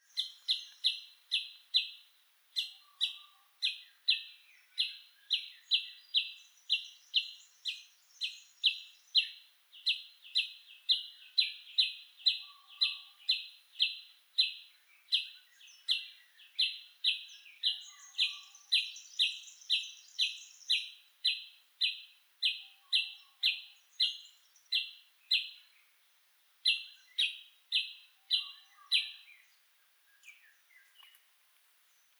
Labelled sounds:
Yellow-whiskered Greenbul (Eurillas latirostris)
- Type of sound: song
- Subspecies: latirostris
- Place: Ol Donyo Sabuk National Park, Machakos, Kenya
- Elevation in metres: 2000
- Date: 2019-06-02 11:30